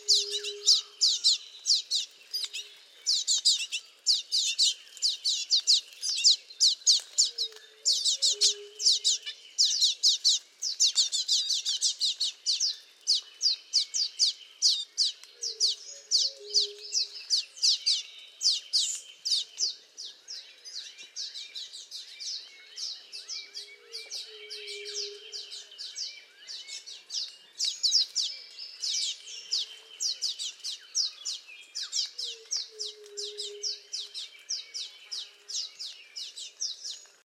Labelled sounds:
Black-headed Siskin (Spinus notatus)
- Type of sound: call